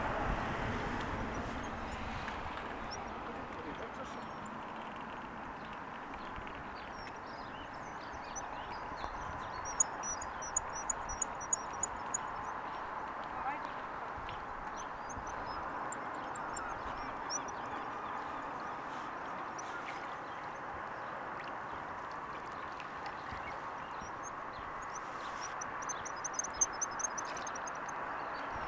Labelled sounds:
Black Guillemot (Cepphus grylle)
- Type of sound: call, duet
- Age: adult
- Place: Oban Harbour, Oban, Scotland, United Kingdom
- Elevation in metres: 0
- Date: 2020-05-01 8:36
- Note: Comments: Multiple (15+) birds in the harbour, displaying in pairs and diving. Note that this colony lives in harbour wall, hence the sound of the cars (they do perch on the pavement!). Same birds as in: XC656157, XC656158, XC656159. Recording modifications: No edits. Recorded using Olympus LS-P1. Habitat (inc. vegetation and level): Birds on water in a harbour. Behaviour: Birds calling mostly while performing a display - bird swimming in small circles in front of another bird, or two birds in synchrony. Sex (with ID cues): None. Weather and other conditions: Sunny morning. Comments on other birds: None